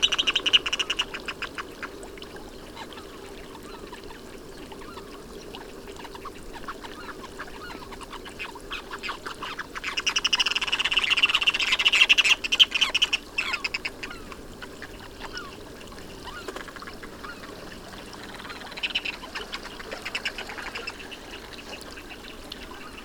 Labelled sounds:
Ruddy Turnstone (Arenaria interpres)
- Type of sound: call